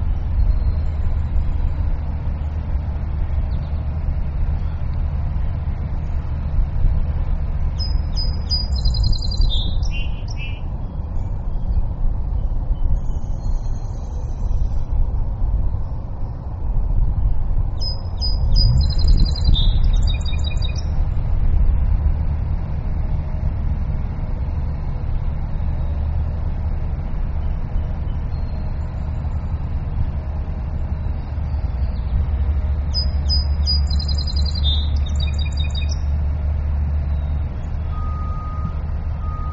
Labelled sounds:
Song Sparrow (Melospiza melodia)
- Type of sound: song